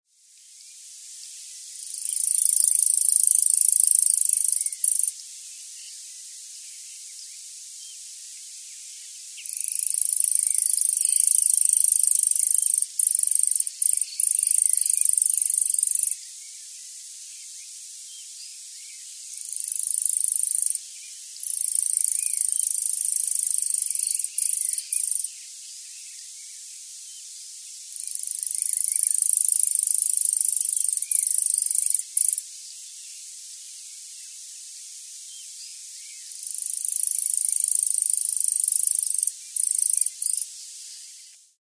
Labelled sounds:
Gilded Sapphire (Hylocharis chrysura)
- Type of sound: song
- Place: PN Mburucuya- Estero de Santa Lucia, Corrientes, Argentina
- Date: 1999-11-23